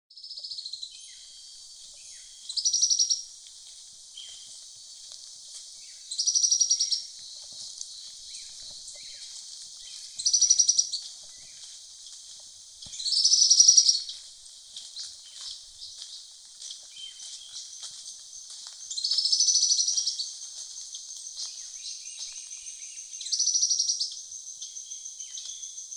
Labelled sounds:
Blue-crowned Manakin (Lepidothrix coronata)
- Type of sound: song
- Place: Pipeline Road, Panama
- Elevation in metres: 70
- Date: 2013-08-09